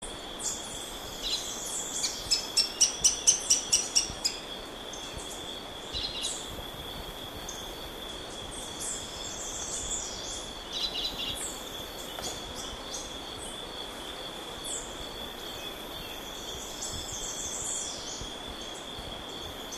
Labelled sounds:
Plumbeous-crowned Tyrannulet (Phyllomyias plumbeiceps)
- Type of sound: call
- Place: SFF Otun-Quimbaya, Pereira, Risaralda, C Andes, Colombia
- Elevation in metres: 1900
- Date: 2015-01-23 11:00